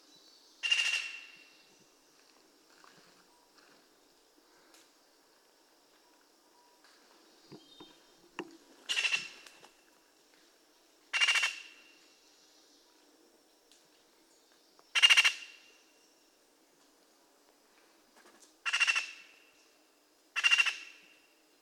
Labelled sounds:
Tufted Jay (Cyanocorax dickeyi)
- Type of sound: call
- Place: Concordia Municipality, Sinaloa, Mexico
- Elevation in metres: 2000
- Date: 2020-07-10 08:30